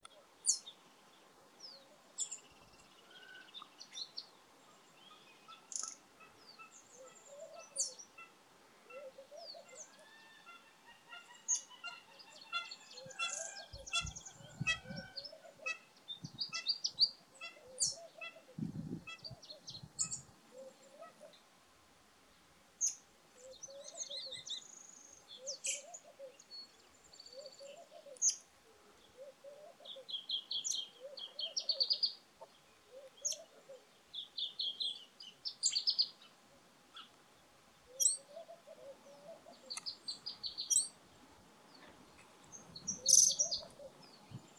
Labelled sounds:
Yemen Thrush (Turdus menachensis)
- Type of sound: call, subsong
- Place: Abha, Aseer Province, Saudi Arabia
- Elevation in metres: 2500
- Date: 2020-07-28 13:00
- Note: Recorded in the wadi near Soudah Waterfall, just outside of Abha, Saudi Arabia, in the Aseer Highlands